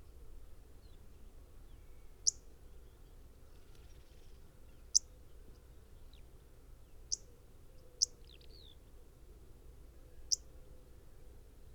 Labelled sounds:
Corn Bunting (Emberiza calandra)